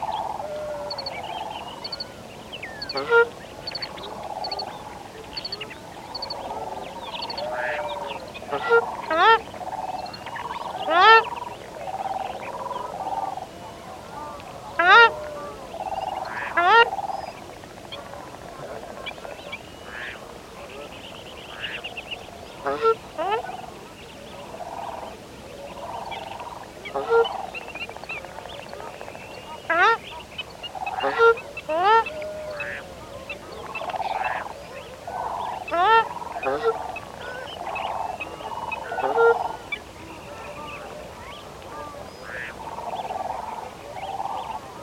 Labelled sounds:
Blue Crane (Grus paradisea)
- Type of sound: flight call